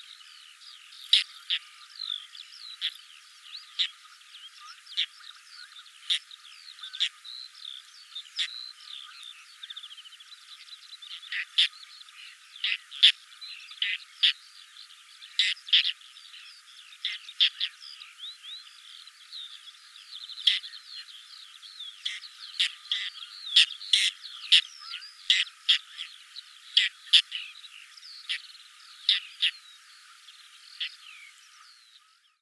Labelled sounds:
Whiskered Tern (Chlidonias hybrida)
- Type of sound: call